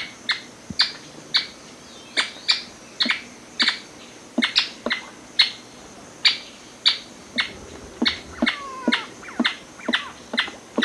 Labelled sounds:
Straight-billed Woodcreeper (Dendroplex picus)
- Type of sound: call